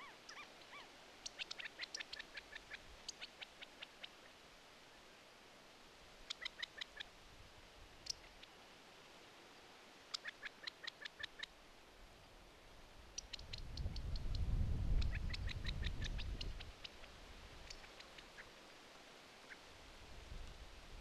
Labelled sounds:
California Quail (Callipepla californica)